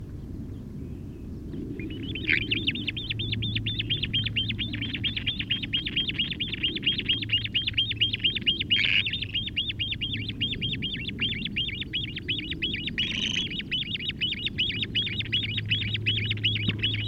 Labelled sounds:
Clark's Grebe (Aechmophorus clarkii)
- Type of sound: begging call, call
- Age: juvenile
- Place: Bakersfield, Kern County, California, United States
- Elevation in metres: 90
- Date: 2014-11-23 16:22
- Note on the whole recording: One begging juvenal in a loose group of 6 adults. The begging call is the repetitive vocalization. The croaks are adult to adult interactions, often accompanied by two or three adults facing each other with heads very low to the water, sometimes moving away from each other with explosive movements